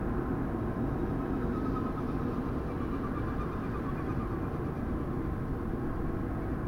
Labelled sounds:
Common Goldeneye (Bucephala clangula)
- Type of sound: nocturnal flight call
- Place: Waarder, Bodegraven-Reeuwijk, Zuid-Holland, Netherlands
- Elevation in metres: 0
- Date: 2024-03-13 22:21
- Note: wingbeats, new species for me on nocturnal recordings